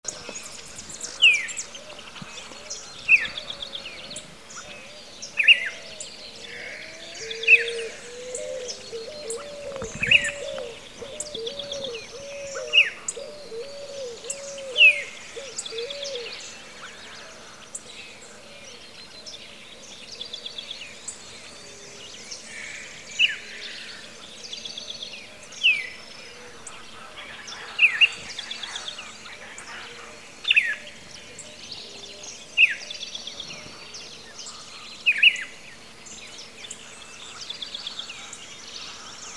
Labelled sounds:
Red-crested Cardinal (Paroaria coronata)
- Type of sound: song
- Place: Santiago del Estero: Destacamento El Guayacán, PN Copo, Argentina
- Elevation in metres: 180
- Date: 2021-11-15 06:30